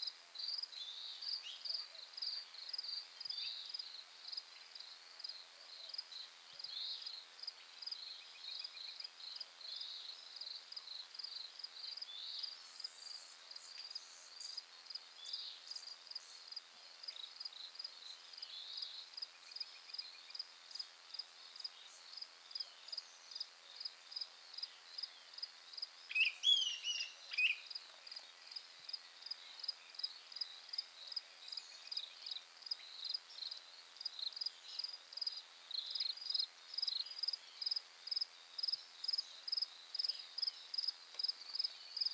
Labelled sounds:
Dusky-capped Flycatcher (Myiarchus tuberculifer)
- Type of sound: call